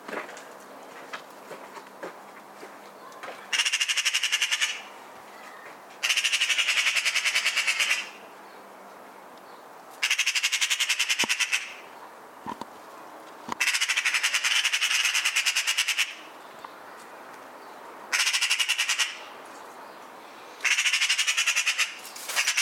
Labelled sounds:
Eurasian Magpie (Pica pica)
- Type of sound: alarm call
- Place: Cork, Cork City, County Cork, Ireland
- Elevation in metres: 70
- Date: 2018-05-16 20:09